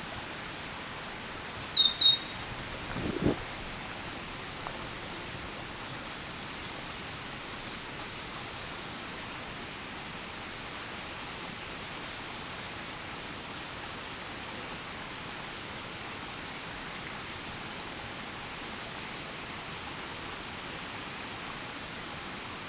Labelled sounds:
Large-billed Leaf Warbler (Phylloscopus magnirostris)
- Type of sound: song